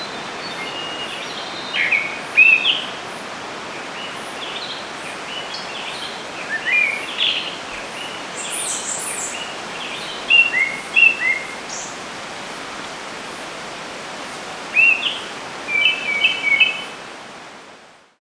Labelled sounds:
Black Thrush (Turdus infuscatus)
- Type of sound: song